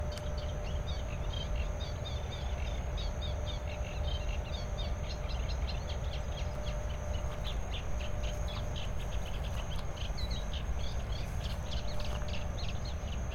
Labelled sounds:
Eurasian Reed Warbler (Acrocephalus scirpaceus)
- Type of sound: call, song
- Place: Tarragonès (near Vilaseca), Tarragona, Cataluña, Spain
- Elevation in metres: 20
- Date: 2020-06-29 09:30